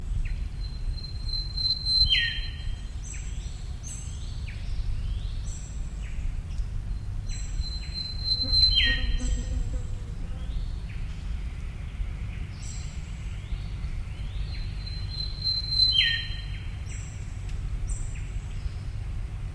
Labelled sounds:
Black-headed Whistler (Pachycephala monacha)
- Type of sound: song
- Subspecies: lugubris
- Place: Amamapare, Freeport, Papua, Indonesia
- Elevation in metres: 10
- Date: 1997-02-12 09:50